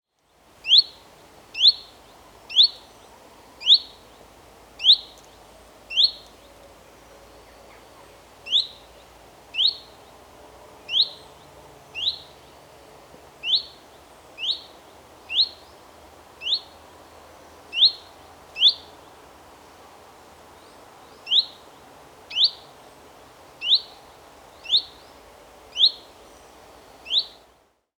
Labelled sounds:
Common Chiffchaff (Phylloscopus collybita)
- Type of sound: call
- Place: Cordes-sur-Ciel, Tarn, Occitanie, France
- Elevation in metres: 200
- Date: 2022-02-20 17:45
- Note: Same bird as XC703636. High-pass filtered. hd702 + pro mini parabolic + pluggy xlr em272